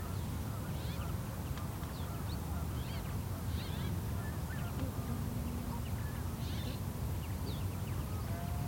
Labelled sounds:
Brambling (Fringilla montifringilla)
- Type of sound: call
- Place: Arrondissement Antwerpen (near Kalmthout), Antwerp, Flanders, Belgium
- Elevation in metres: 20
- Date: 2021-10-23 10:00